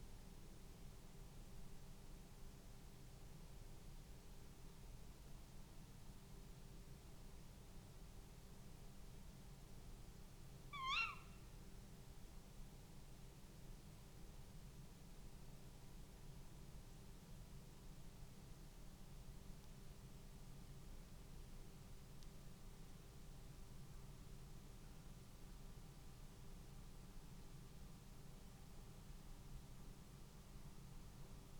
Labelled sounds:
Tawny Owl (Strix aluco)